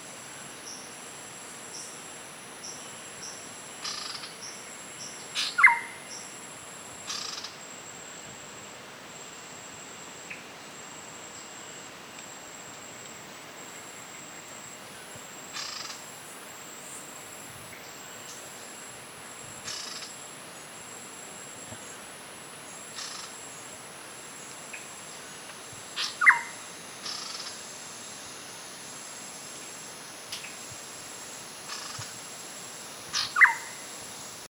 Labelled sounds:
Black-bellied Wren (Pheugopedius fasciatoventris)
- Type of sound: call